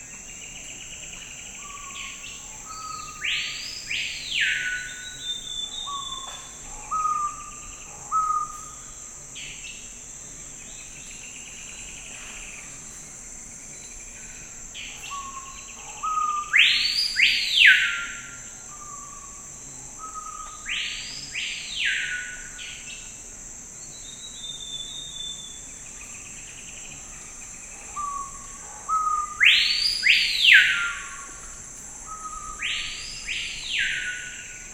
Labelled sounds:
Screaming Piha (Lipaugus vociferans)
- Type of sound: song